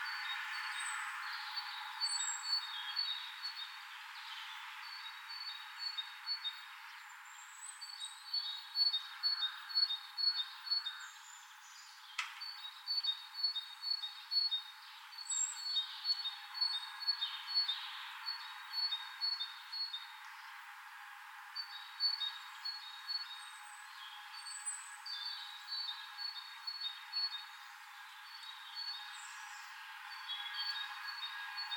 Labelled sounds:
Great Tit (Parus major)
- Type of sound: call